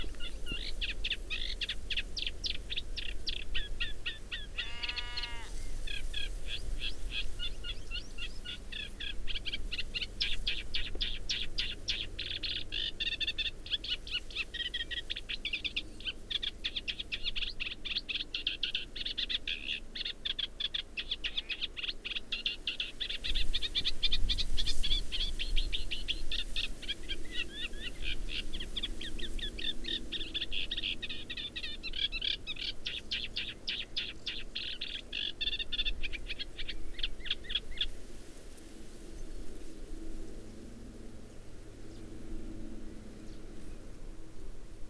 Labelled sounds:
Eurasian Reed Warbler (Acrocephalus scirpaceus)
- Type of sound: song
- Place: Sedgemoor, Somerset, England, United Kingdom
- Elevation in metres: 0
- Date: 2017-05-12 13:17